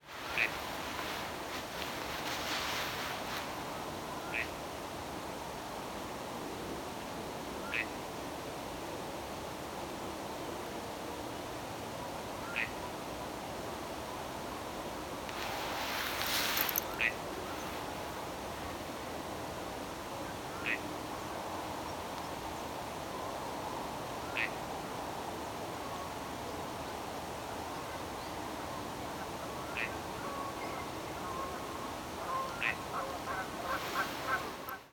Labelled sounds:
Gadwall (Mareca strepera)
- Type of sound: song
- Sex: male
- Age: adult
- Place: Barr Lake State Park, Adams Cty, Colorado, United States
- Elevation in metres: 1600
- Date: 2020-03-05 14:15
- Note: Natural vocialization while standing on the boardwalk out to the gazebo. Several males were around with one female. This was one male singing